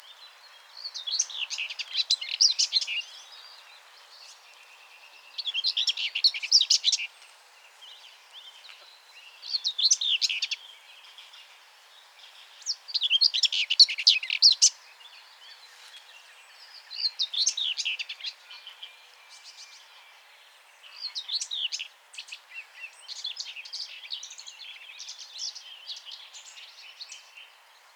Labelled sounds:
Common Whitethroat (Curruca communis)
- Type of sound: song
- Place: Mainz-Bingen (near Ingelheim am Rhein), Darmstadt, Rhineland-Palatinate, Germany
- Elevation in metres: 80
- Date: 2021-04-25 09:30